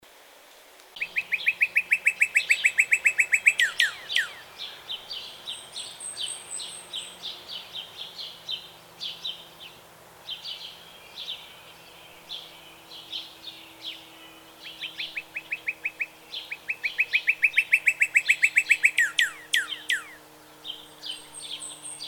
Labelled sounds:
Northern Cardinal (Cardinalis cardinalis)
- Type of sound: song
- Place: Jockey Hollow, Harding Township (near Morristown), Morris County, New Jersey, United States
- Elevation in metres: 170
- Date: 2000-05-16 10:00